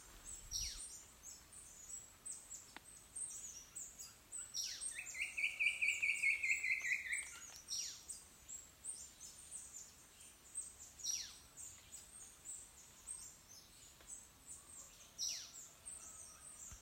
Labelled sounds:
Social Flycatcher (Myiozetetes similis)
- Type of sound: call
- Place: Finca Malambo, Panama
- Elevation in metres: 130
- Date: 2021-04-06 08:30
- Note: Calling from 3 m away and 2 m high